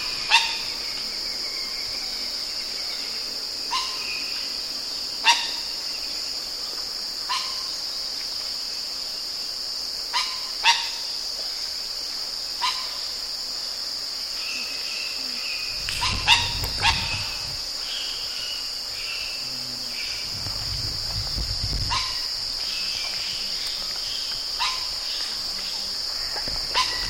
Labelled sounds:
Halmahera Paradise-crow (Lycocorax pyrrhopterus)
- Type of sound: call, song
- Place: Buli Road, East Halmahera, North Maluku, Indonesia
- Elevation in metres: 550
- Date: 2015-10-27 08:30